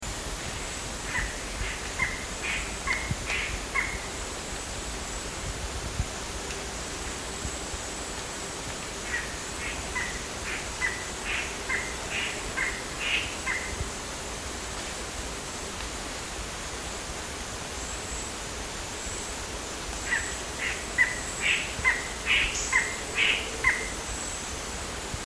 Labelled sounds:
Grey Antbird (Cercomacra cinerascens)
- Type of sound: song
- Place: Iwokrama Forest, Guyana
- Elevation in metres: 100
- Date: 2008-08-01 10:30